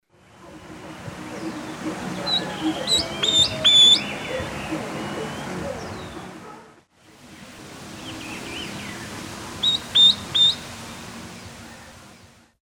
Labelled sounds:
Loja Tyrannulet (Zimmerius flavidifrons)
- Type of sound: dawn song
- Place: Loja: Sozoranga area, Ecuador
- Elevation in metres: 1600